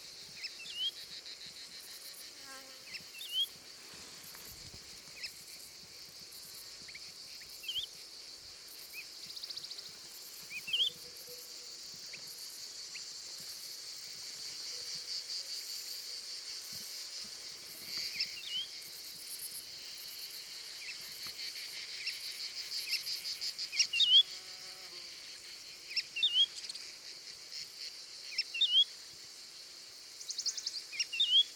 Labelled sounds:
Woodlark (Lullula arborea)